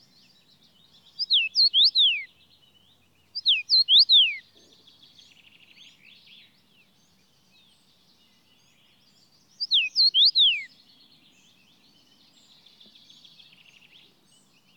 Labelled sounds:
Common Rosefinch (Carpodacus erythrinus)
- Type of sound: song
- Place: Hovran, Hedemora, Sweden
- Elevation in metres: 90
- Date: 2014-06-14 03:29
- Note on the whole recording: Song from a male in a large bush close to the water